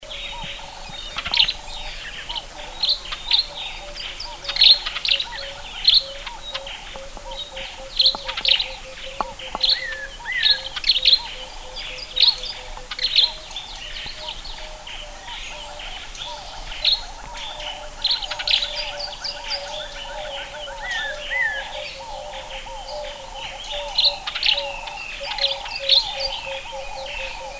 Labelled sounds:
Brown-tailed Rock Chat (Oenanthe scotocerca)
- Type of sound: call, song
- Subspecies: turkana
- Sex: male
- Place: Dawa river, Ethiopia
- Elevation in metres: 750
- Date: 2011-11-11 07:15
- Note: Somewhat erratic song with frequencies between 3-4 kHz